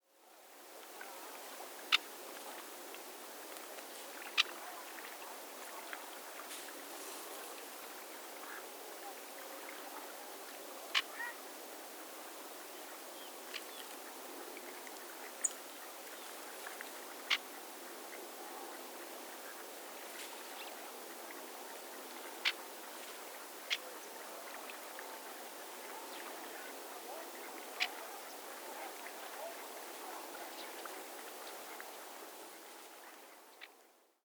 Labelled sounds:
Eurasian Reed Warbler (Acrocephalus scirpaceus)
- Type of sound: call
- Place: Gemeinde Hard (near Hard), Bregenz, Vorarlberg, Austria
- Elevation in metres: 400
- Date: 2022-09-21 11:00